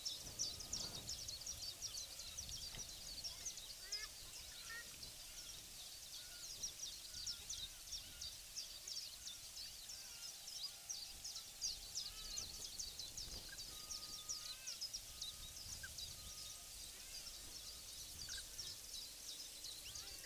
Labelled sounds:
Common Chiffchaff (Phylloscopus collybita)